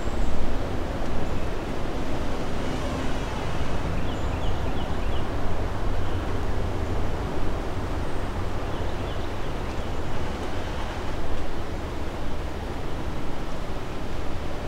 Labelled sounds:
Kentucky Warbler (Geothlypis formosa)
- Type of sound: song